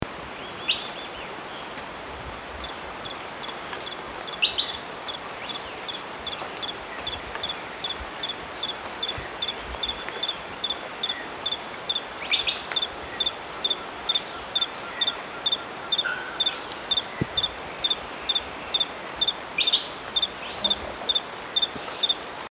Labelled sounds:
Drab-breasted Bamboo Tyrant (Hemitriccus diops)
- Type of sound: call
- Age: adult
- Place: Mata dos Caetés, Vargem Alta-ES, Espírito Santo, Brazil
- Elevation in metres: 950
- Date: 2020-11-23 07:00